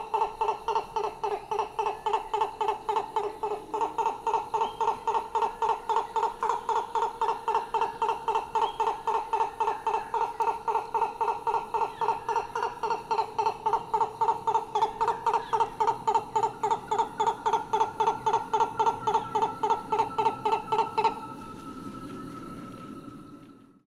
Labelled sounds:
Great Blue Turaco (Corythaeola cristata)
- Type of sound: call